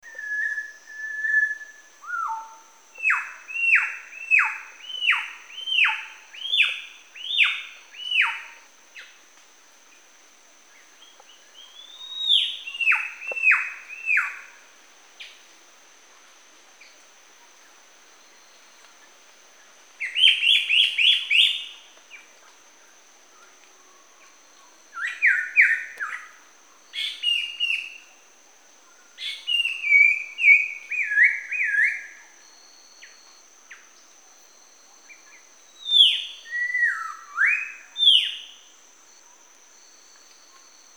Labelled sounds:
Biak Whistler (Pachycephala melanorhyncha)
- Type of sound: song
- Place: Biak, Indonesia
- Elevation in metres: 70
- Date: 2019-08-22 10:19